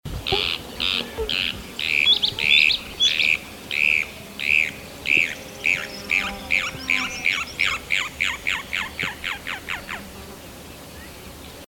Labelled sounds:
Brown Cacholote (Pseudoseisura lophotes)
- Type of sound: song
- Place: La Rioja: RP 25 (3), Argentina
- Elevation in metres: 331
- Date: 2019-11-01 07:17